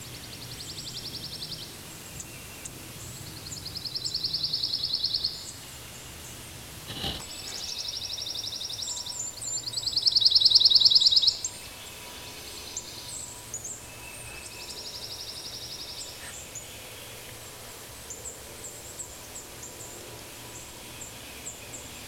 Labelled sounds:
Pine Warbler (Setophaga pinus)
- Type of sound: song
- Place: Singleton, Grimes County, Texas, United States
- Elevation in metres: 100
- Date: 1990-03-16 08:30
- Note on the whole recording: Habitat was a pine forest. Other Pine Warblers and non-target birds in the background. Equipment was Sony TCD5M recorder and a Sennheiser ME88 microphone. The original recording is now archived at the Dudley T. Dougherty Natural Sounds Collection at Normanna, Texas